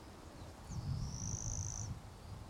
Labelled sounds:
Bay-capped Wren-Spinetail (Spartonoica maluroides)
- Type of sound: song
- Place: Pinamar, Pinamar Partido, Buenos Aires Province, Argentina
- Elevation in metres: 0
- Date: 2022-11-24 17:30